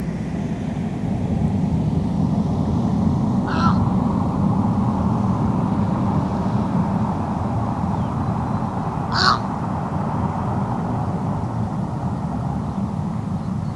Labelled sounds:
Little Egret (Egretta garzetta)
- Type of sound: nocturnal flight call
- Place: Ireland (near Ballyvoge), Cork, County Cork, Ireland
- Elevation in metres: 50
- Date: 2021-09-20 05:30